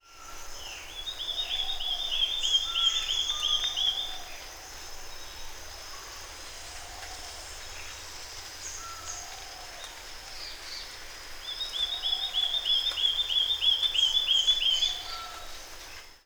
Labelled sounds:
Olivaceous Greenlet (Hylophilus olivaceus)
- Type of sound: song
- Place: Wild Sumaco Lodge, Cantón Archidona, Napo, Ecuador
- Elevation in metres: 1500
- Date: 2024-03-07 07:58